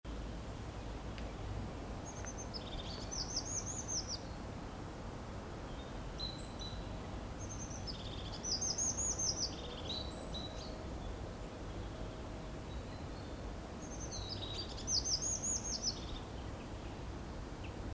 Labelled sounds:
European Crested Tit (Lophophanes cristatus)
- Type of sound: song
- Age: adult
- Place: Lörrach (near Fröhnd), Freiburg, Baden-Württemberg, Germany
- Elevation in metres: 750
- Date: 2021-03-24 08:57
- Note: recording device Sony PCM-A10 no filtering deciduous forest with some conifers clear sky